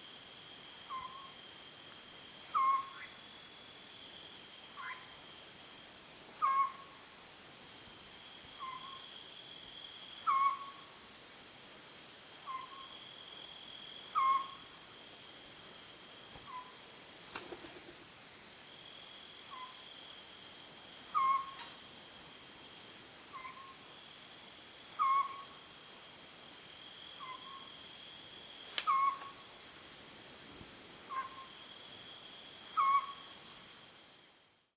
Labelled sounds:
Cyprus Scops Owl (Otus cyprius)
- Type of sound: song